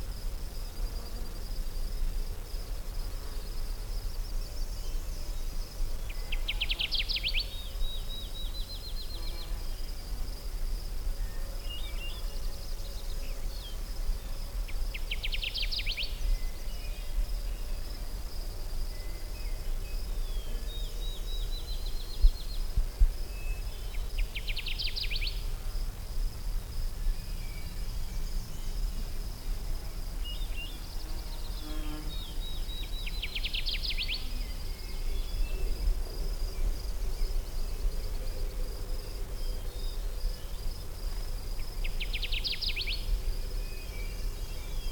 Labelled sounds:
Kirtland's Warbler (Setophaga kirtlandii)
- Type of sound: song